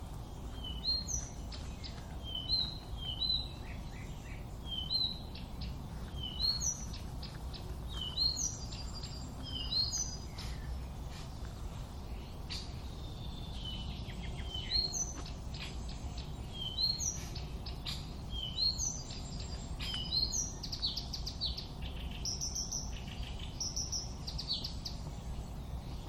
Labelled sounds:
Blyth's Reed Warbler (Acrocephalus dumetorum)
- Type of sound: imitation, song
- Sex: male
- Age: adult
- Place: Region Hannover (near Langenhagen), Niedersachsen, Germany
- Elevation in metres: 50
- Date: 2021-06-24 06:13
- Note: Tascam DR-05X – recording not modified. Recorded in ground herbal layer. Bird was mainly singing from the top of a mugwort (Artemisia vulgaris – „Beifuß“ in German) plant